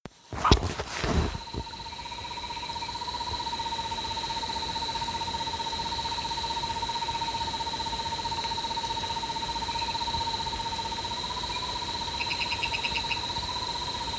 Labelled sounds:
Buff-fronted Owl (Aegolius harrisii)
- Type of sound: song
- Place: San Luís de Cubarral, Meta, Colombia
- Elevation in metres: 1500
- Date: 2017-06-30 23:00